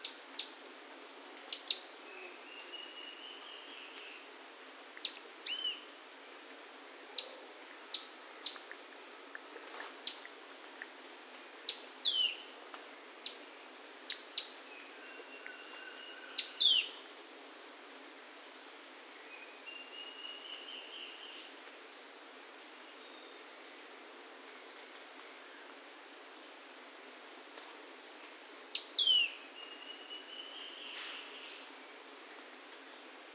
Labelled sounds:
Black-throated Antbird (Myrmophylax atrothorax)
- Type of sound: call